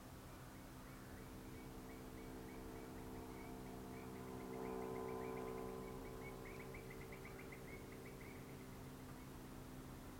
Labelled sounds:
Pied Avocet (Recurvirostra avosetta)
- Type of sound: nocturnal flight call
- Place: Middelburg, Middelburg, Zeeland, Netherlands
- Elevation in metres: 0
- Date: 2020-05-07 23:37